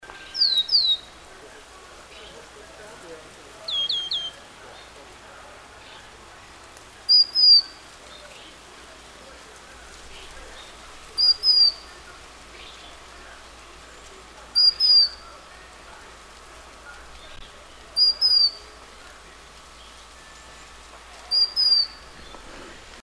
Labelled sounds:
Scrub Euphonia (Euphonia affinis)
- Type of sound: call
- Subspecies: affinis
- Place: Los Tarrales, Guatemala
- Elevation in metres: 1200
- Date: 2013-03-07 14:00